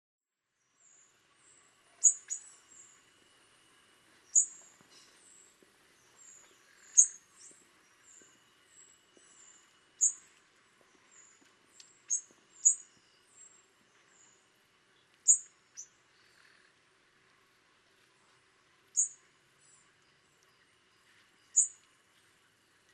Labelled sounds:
Black-fronted Brushfinch (Atlapetes nigrifrons)
- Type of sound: call
- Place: San Antonio area, Perija, Cesar, Colombia
- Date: 2021-11-09 17:00